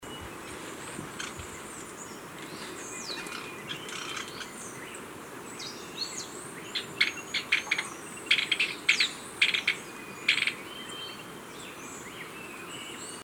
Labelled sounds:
Rufous-crowned Tody-Flycatcher (Poecilotriccus ruficeps)
- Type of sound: call
- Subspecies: ruficeps
- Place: Azuay: Arenales, right bank of Río Paute, Ecuador
- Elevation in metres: 2300
- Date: 1993-02-14 06:29